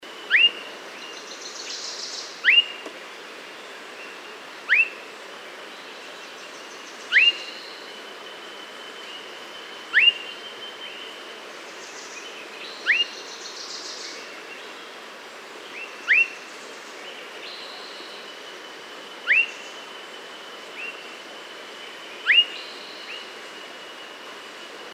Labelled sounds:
Swainson's Thrush (Catharus ustulatus)
- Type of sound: call
- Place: Point Reyes Station, Marin County, California, United States
- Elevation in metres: 50
- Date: 2019-06-21 07:30
- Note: Series of 'wheet' calls